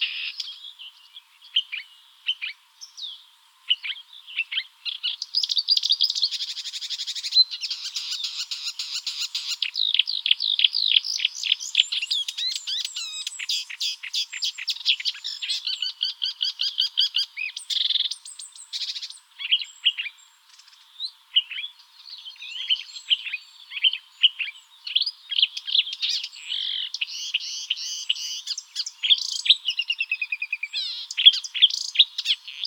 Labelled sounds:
Marsh Warbler (Acrocephalus palustris)
- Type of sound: song